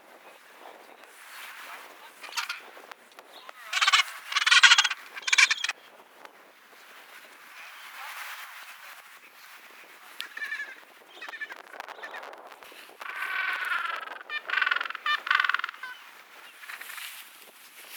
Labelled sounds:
Gentoo Penguin (Pygoscelis papua)
- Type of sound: call